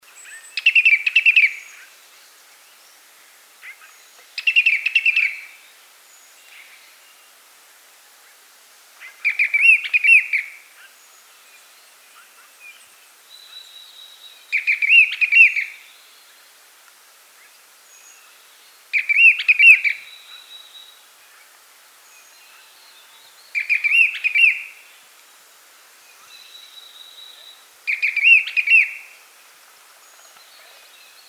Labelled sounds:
Collared Grosbeak (Mycerobas affinis)
- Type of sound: song
- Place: Ganggongling Pass, Jiuzhaigou-Songpan highway, Sichuan, China
- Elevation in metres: 3500
- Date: 2006-05-17 07:00